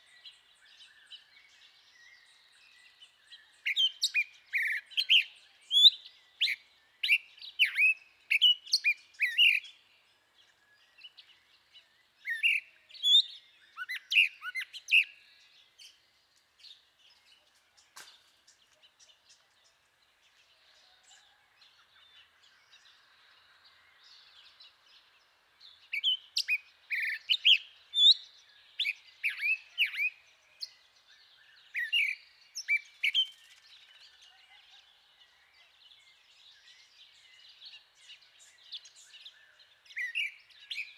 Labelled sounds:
Curve-billed Thrasher (Toxostoma curvirostre)
- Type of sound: song